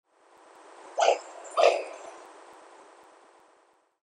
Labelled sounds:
Mute Swan (Cygnus olor)
- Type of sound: call
- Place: Zuidoost Singelsgracht e.o., Den Haag, ZH, Netherlands
- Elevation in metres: 0
- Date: 2010-10-16 03:10
- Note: Adult at night in the city. Recording distance c 25m. Recorded in mono with Cybershot DSC-S600 camera. [ul141011]